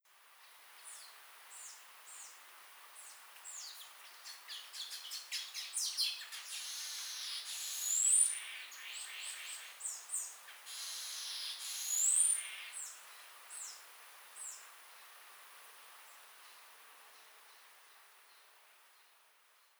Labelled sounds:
Golden Palm Weaver (Ploceus bojeri)
- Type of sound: song
- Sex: male
- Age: adult
- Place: Diani Beach, Kwale County, Kenya
- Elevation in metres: 10
- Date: 2020-01-26 11:00